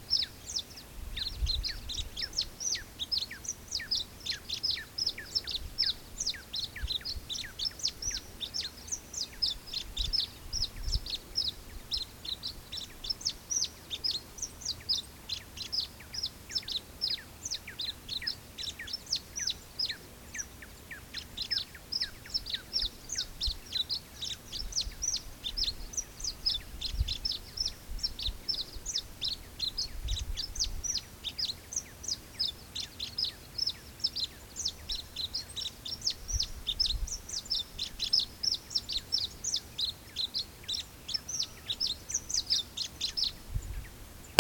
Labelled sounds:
Glossy Flowerpiercer (Diglossa lafresnayii)
- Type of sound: song